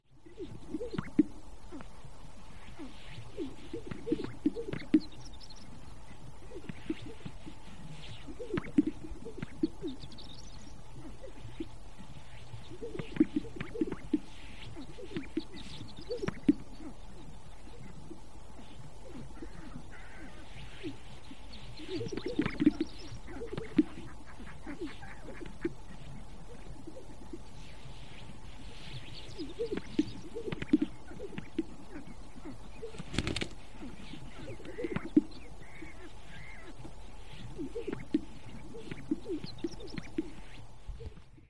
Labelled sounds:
Sage Grouse (Centrocercus urophasianus)
- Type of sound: song
- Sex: male
- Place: Grouse lek, Jackson County, Colorado, United States
- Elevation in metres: 2600
- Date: 2016-04-21 05:40
- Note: This was a lek of 106 birds including 57 females. They were in an area of about 100 yards square. We were parked on the road but near the center of the activity. This recording is 22 minutes before sunrise and includes approximately 5 males. They were performing their breeding lek dance and challenging other males. At :33 in of this recording you can hear two males in a wing fight for territory